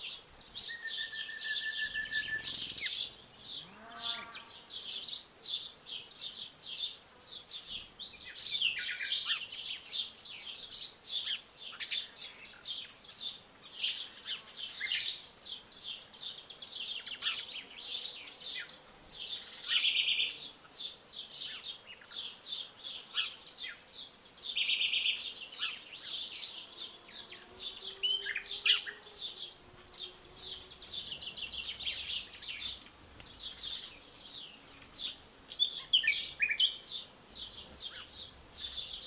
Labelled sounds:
House Sparrow (Passer domesticus)